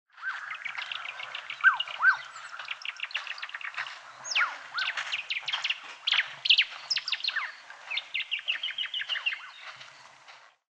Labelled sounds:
White-browed Sparrow-Weaver (Plocepasser mahali)
- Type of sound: dawn song
- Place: Erongo Wilderness Lodge, Namibia
- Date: 2016-11-12 5:15
- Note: Dawn song. ID certainty 90%